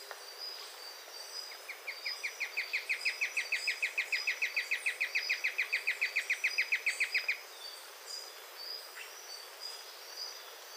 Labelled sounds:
Black-hooded Antwren (Formicivora erythronotos)
- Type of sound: song
- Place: 6km north of Perequê, RJ, Brazil
- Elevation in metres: 20
- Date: 2015-12-09 18:05